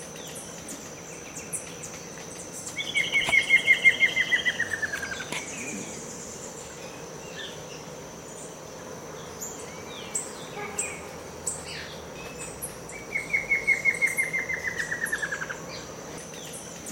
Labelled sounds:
Plain Antvireo (Dysithamnus mentalis)
- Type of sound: song
- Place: Altamira Edo Barinas, Venezuela
- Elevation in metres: 750
- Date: 2009-10-10 08:00